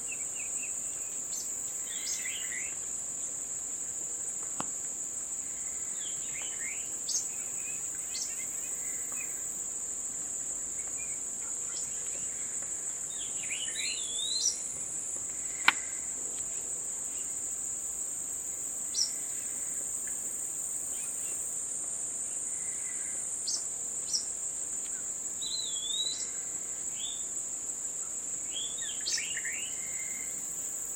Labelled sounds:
Acadian Flycatcher (Empidonax virescens)
- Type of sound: call